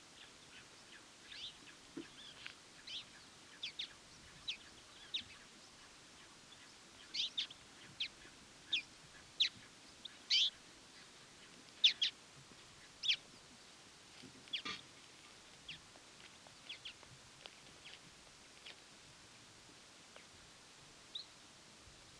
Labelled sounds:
Twite (Linaria flavirostris)
- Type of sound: flight call, nocturnal flight call
- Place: Chandmani, Khovd, Mongolia
- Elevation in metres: 3200
- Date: 2022-08-26 06:00